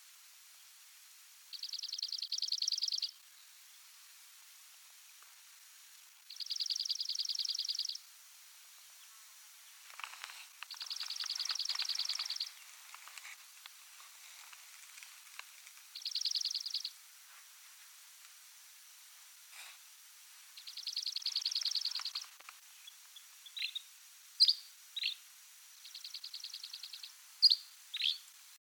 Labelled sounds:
Dark-eyed Junco (Junco hyemalis)
- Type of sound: song